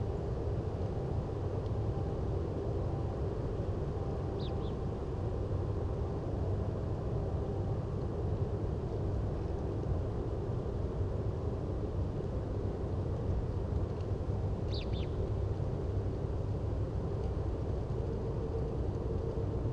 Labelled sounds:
Richard's Pipit (Anthus richardi)
- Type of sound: flight call, nocturnal flight call
- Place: Glienicke (near Heiligengrabe), Brandenburg, Germany
- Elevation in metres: 100
- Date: 2023-09-21 04:04
- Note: NocMig record